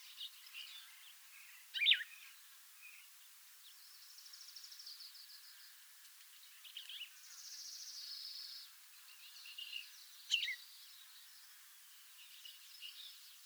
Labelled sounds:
Plumbeous Vireo (Vireo plumbeus)